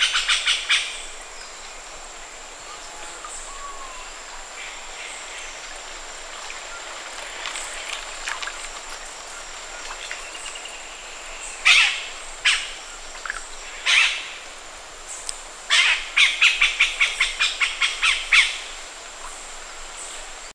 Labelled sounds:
Yellow-rumped Cacique (Cacicus cela)
- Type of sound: call